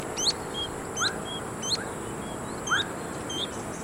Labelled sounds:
Chestnut Munia (Lonchura atricapilla)
- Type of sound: call
- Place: Tempasuk paddyfields, Kota Belud, Sabah, Borneo, Malaysia
- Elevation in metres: 10
- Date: 2013-08-13 10:00